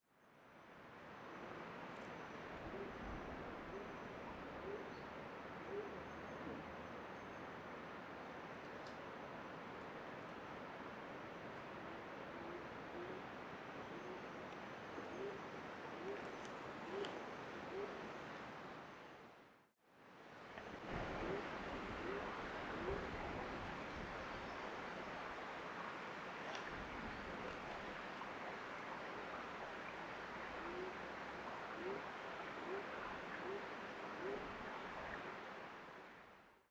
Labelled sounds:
Superb Fruit Dove (Ptilinopus superbus)
- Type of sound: song
- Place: Daintree National Park, Queensland, Australia
- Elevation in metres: 80
- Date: 2013-08-01 14:30
- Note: Recorded along the Jindalba Boardwalk, on the way to Cape Tribulation. The bird(s) were rather far away and there was some wind (and I hardly could cut-off the low frequencies), so the recording is faint. Recording modified: high pass filtering ( 2.500 Hz); amplifying; noise removal. The interval around 0:19 was shortened. Habitat: tropical rainforest